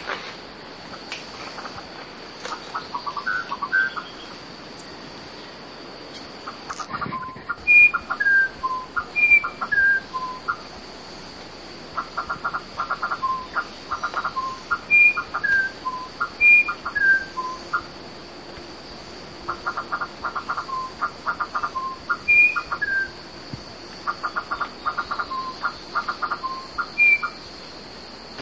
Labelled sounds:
Song Wren (Cyphorhinus phaeocephalus)
- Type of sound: song